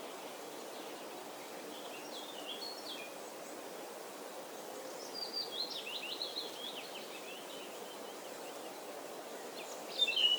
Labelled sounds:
Eurasian Blackcap (Sylvia atricapilla)